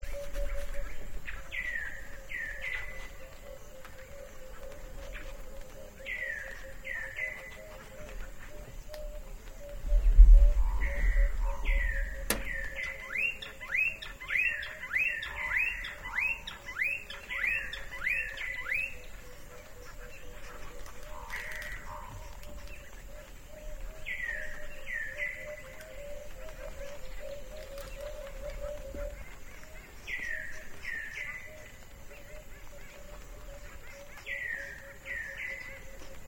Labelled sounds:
African Emerald Cuckoo (Chrysococcyx cupreus)
- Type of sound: song
- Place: South Luangwa National Park Mushilashi, Zambia
- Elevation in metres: 520
- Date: 2008-02-20 07:15